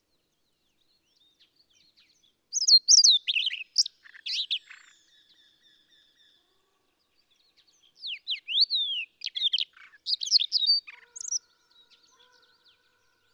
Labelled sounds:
Siberian Rubythroat (Calliope calliope)
- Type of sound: song